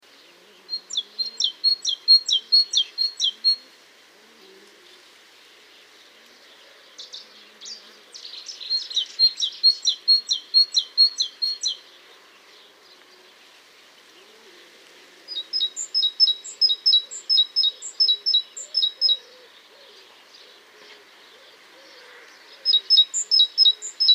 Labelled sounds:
Great Tit (Parus major)
- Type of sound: song
- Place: Albatàrrec, Lleida, Catalonia, Spain
- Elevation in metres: 160
- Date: 2011-03-06 13:20
- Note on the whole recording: 2 songs